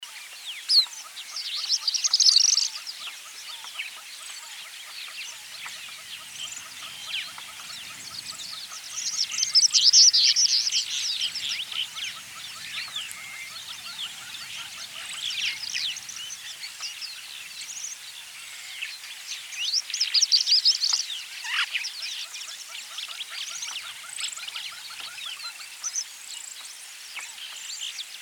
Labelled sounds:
Foxy Lark (Calendulauda alopex)
- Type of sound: flight song, song
- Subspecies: intercedens
- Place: Samburu National Reserve, Samburu County, Kenya
- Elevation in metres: 950
- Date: 2018-11-18 09:50